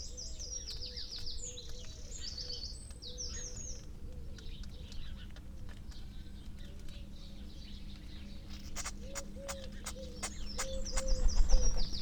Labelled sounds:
Common Starling (Sturnus vulgaris)